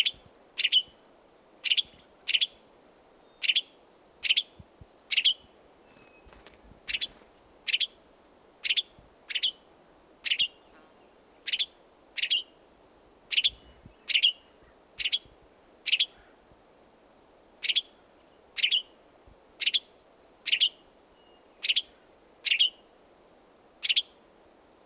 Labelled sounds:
Western Tanager (Piranga ludoviciana)
- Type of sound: call